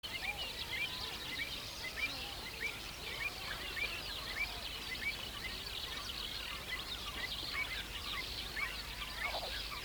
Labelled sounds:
Pied Avocet (Recurvirostra avosetta)
- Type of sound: flight call
- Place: Priyutnoye, Priyutnenskiy rayon, Respublika Kalmykiya, Russian Federation
- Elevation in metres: 20
- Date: 2017-04-14 06:00